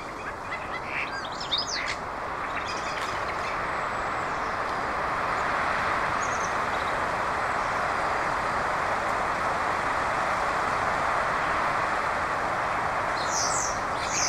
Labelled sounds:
Common Starling (Sturnus vulgaris)
- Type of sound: song